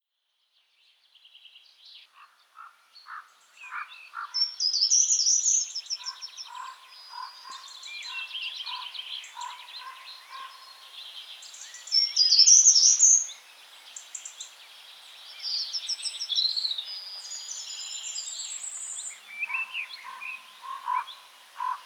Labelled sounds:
Short-toed Treecreeper (Certhia brachydactyla)
- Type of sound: song
- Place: Deelen, Ede, Gelderland, Netherlands
- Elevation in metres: 90
- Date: 2019-04-28 10:49